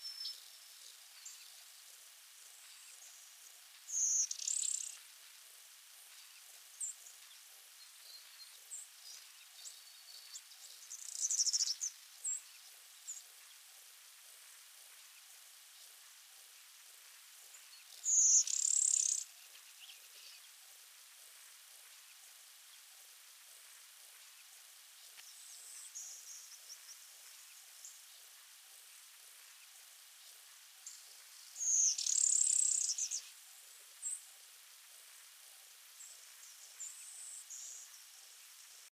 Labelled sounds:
Blue-winged Warbler (Vermivora cyanoptera)
- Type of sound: song